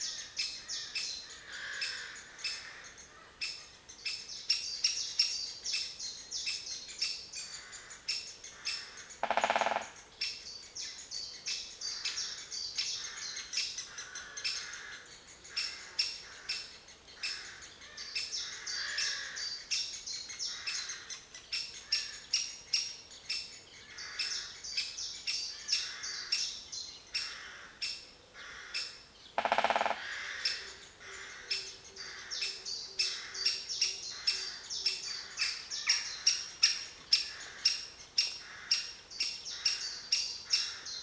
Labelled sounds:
Great Spotted Woodpecker (Dendrocopos major)
- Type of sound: begging call, call, drumming
- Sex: female, male
- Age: juvenile
- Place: Ryedale District (near West Heslerton), North Yorkshire, England, United Kingdom
- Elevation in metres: 170
- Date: 2014-06-13 06:00